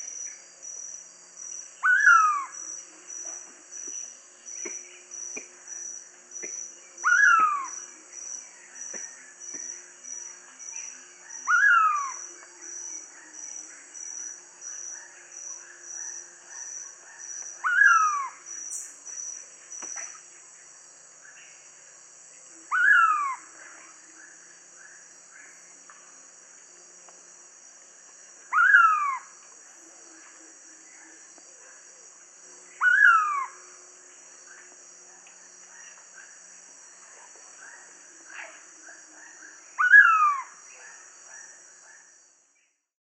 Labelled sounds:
Blue-headed Pitta (Hydrornis baudii)
- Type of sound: song